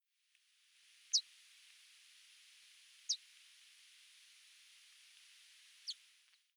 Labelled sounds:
Sinai Rosefinch (Carpodacus synoicus)
- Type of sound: call
- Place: Israel, Eilat, Amram Pillars
- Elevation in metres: 220
- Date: 2019-02-02 08:32